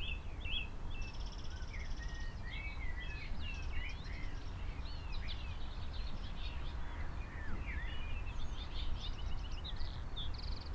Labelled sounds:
Common Blackbird (Turdus merula)